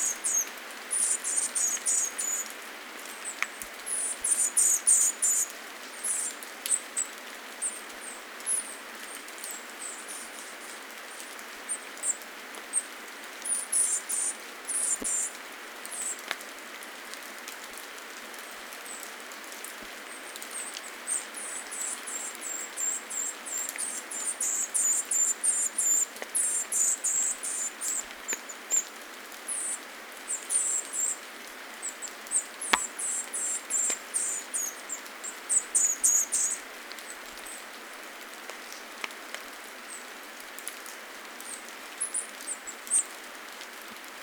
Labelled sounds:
Rifleman (Acanthisitta chloris)
- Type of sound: call
- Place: Fiordland National Park, Southland District, Southland, New Zealand
- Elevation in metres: 700
- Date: 2014-01-08 12:00